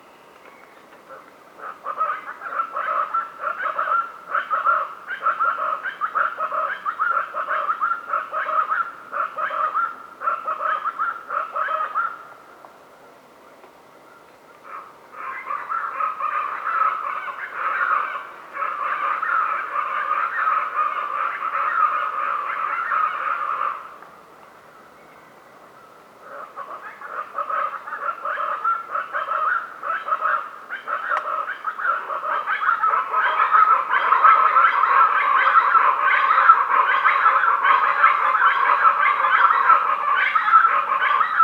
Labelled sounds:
Plain Chachalaca (Ortalis vetula)
- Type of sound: song